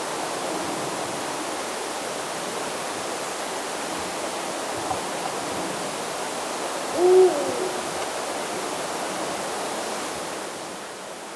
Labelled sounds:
Eurasian Eagle-Owl (Bubo bubo)
- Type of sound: song